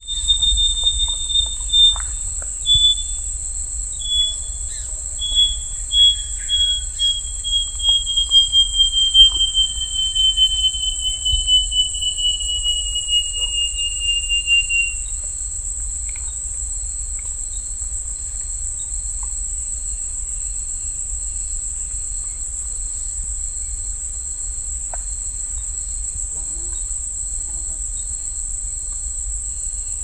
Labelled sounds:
Wing-banded Wren (Microcerculus bambla)
- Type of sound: song
- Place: Mari Mari, Presidente Figueiredo, Amazonas, Brazil
- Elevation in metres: 150
- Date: 2016-11-02 17:30